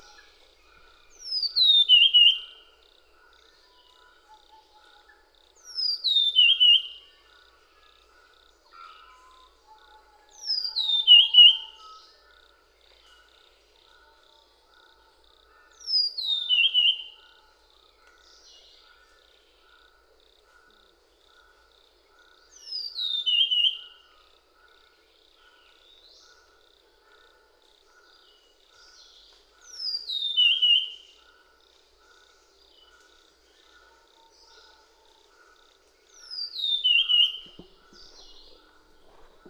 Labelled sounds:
White-breasted Wood Wren (Henicorhina leucosticta)
- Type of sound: song
- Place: Puntarenas, Costa Rica
- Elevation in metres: 1400
- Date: 2013-05-30 05:55